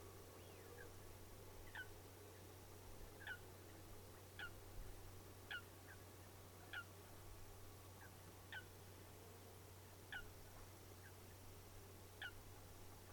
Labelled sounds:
Eurasian Coot (Fulica atra)
- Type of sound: call
- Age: adult
- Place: Arrondissement d'Abbeville (near Noyelles-sur-Mer), Somme, Hauts-de-France, France
- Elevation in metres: 10
- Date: 2021-05-03 00:36